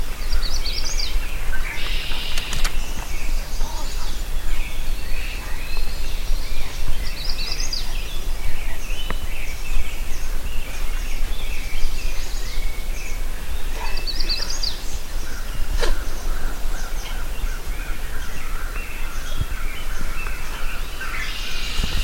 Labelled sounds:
Magnolia Warbler (Setophaga magnolia)
- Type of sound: song
- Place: Ten Mile River Scout Reservation, Narrowsburg, Tusten, New York, United States
- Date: 2013-05-18 6:42
- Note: Same bird as previous recording